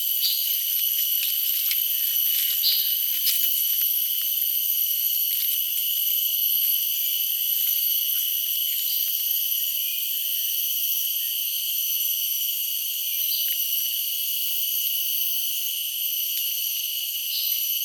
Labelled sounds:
Abbott's Babbler (Malacocincla abbotti)
- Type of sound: call
- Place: Pulau Ubin, Singapore
- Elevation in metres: 10
- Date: 2019-05-12 08:09